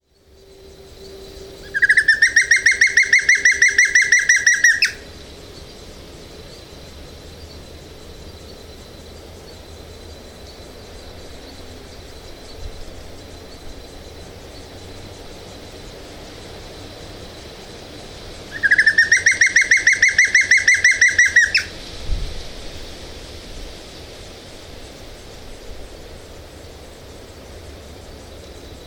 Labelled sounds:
Giant Antshrike (Batara cinerea)
- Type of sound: song
- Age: adult
- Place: RPPN - Monte Sinai, Mauá da Serra, Paraná, Brazil
- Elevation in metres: 1000
- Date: 2023-02-19 08:50
- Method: in the hand